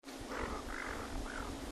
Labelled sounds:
Lesser Scaup (Aythya affinis)
- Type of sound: call
- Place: Logan Lake, Thompson-Nicola, British Columbia, Canada
- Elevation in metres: 1100
- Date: 2012-06-27 10:00